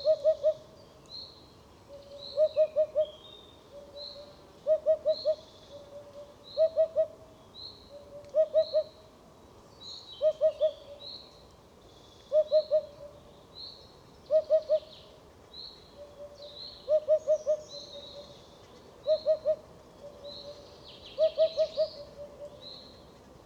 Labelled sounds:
Eurasian Hoopoe (Upupa epops)
- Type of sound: song